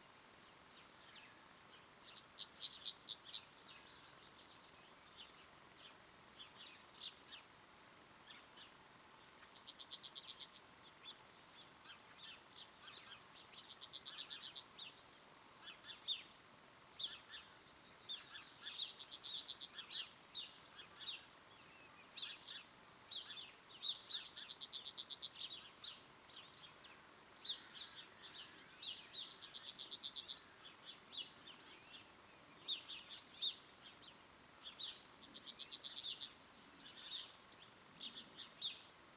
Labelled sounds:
Yellowhammer (Emberiza citrinella)
- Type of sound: song